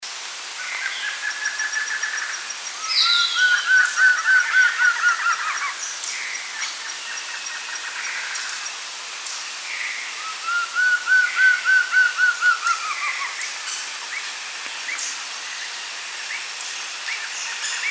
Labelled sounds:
Plumbeous Antvireo (Dysithamnus plumbeus)
- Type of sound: song
- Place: Rio Doce State Park, Minas Gerais, Brazil
- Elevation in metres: 450
- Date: 1998-10-25 08:12
- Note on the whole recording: Humid forest. First take natural, second after playback